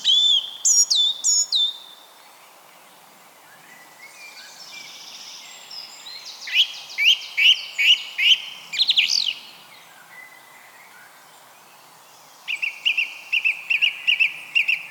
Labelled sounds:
Song Thrush (Turdus philomelos)
- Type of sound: song